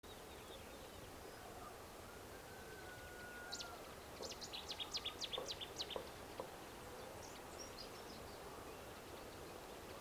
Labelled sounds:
Cetti's Warbler (Cettia cetti)
- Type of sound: song
- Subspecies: orientalis
- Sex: male
- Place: Lerik, Ardabil Province, Azerbaijan
- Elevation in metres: 2200
- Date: 2019-04-10 08:00